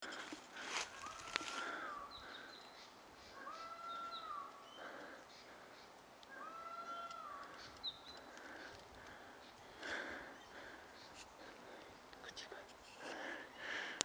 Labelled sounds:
Green Peafowl (Pavo muticus)
- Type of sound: call
- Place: Xiaojianghe, Chuxiong Yunnan Sheng, China
- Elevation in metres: 650
- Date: 2017-03-10 19:30